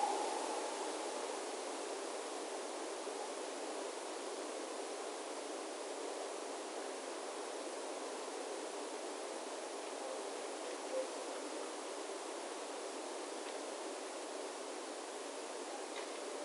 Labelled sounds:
Tawny Owl (Strix aluco)
- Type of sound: call